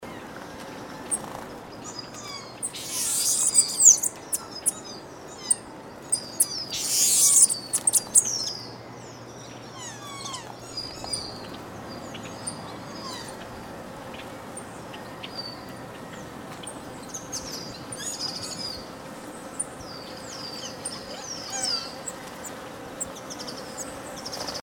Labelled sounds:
Bananaquit (Coereba flaveola)
- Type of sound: call, song
- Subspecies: portoricensis
- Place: La Parguera, Puerto Rico
- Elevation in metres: 5
- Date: 2009-03-31 06:05
- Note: Calls from two birds foraging on coconut palm flowers at eye level. The on-mic bird attacked the second individual, then sang, then returned to foraging, where joined by the second, then flew off